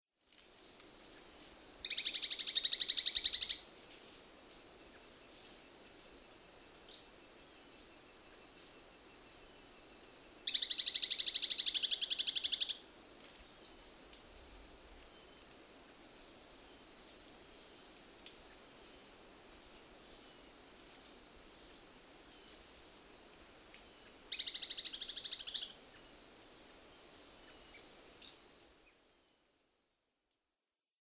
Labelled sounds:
Zeledon's Antbird (Percnostola zeledoni)
- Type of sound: call
- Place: Parque Nacional Tapantí, Cartago, Costa Rica
- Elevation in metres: 1530
- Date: 2016-07-19 11:32
- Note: Calls given near antswarm on the Árboles Caídos Trail